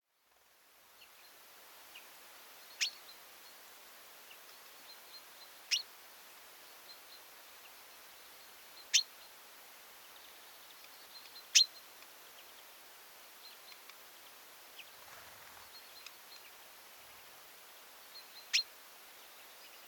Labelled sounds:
Common Chaffinch (Fringilla coelebs)
- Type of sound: call
- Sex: female
- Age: adult
- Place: Valle del Guadiato (near Villaviciosa de Córdoba), Córdoba, Andalucía, Spain
- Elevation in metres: 320
- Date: 2023-12-20
- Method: in the hand